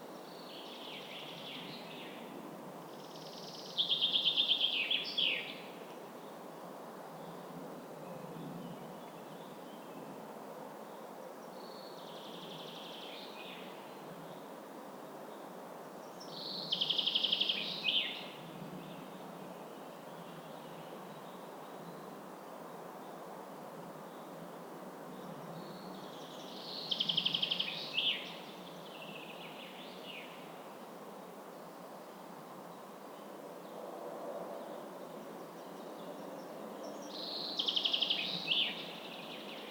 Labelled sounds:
Common Chaffinch (Fringilla coelebs)
- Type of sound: song